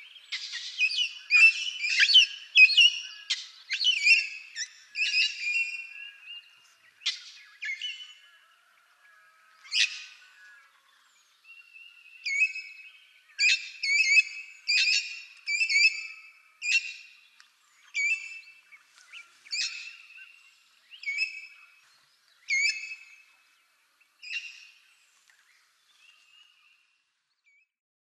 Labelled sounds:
Cape Parrot (Poicephalus robustus)
- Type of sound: call